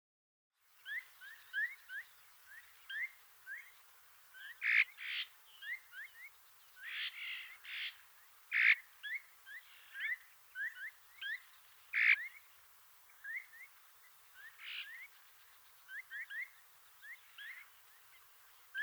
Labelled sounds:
Phainopepla (Phainopepla nitens)
- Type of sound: call, song
- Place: Clark's Dry Lake, Borrego Springs, San Diego County, California, United States
- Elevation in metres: 180
- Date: 2013-03-22 08:07
- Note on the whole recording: dozens of Phainopeplas live in Mesquite grove, many are calling